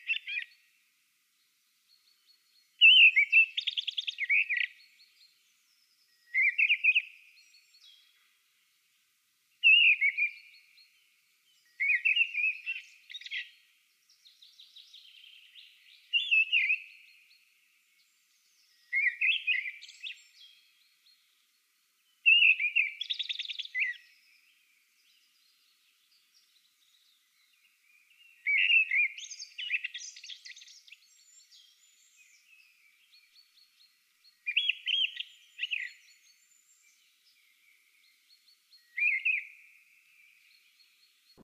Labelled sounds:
Mistle Thrush (Turdus viscivorus)
- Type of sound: song